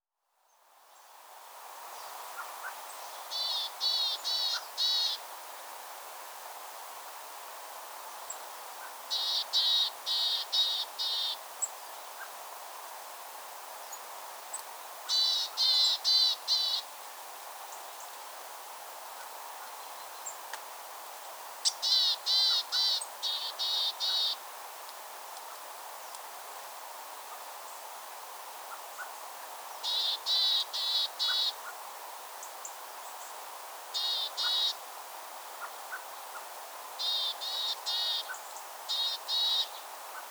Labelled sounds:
Willow Tit (Poecile montanus)
- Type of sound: call
- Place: Hällögern; Västerbotten, Sweden
- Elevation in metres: 0
- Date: 2022-10-01 08:00